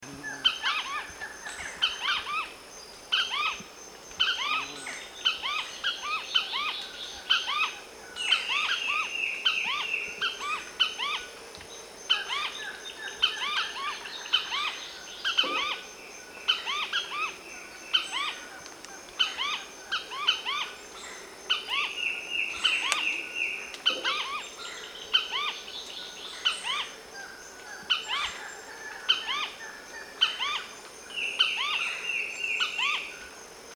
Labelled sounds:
Ruddy Spinetail (Synallaxis rutilans)
- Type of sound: song
- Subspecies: dissors
- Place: Caracaraí, Roraima, Brazil
- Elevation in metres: 50
- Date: 2018-11-08 07:00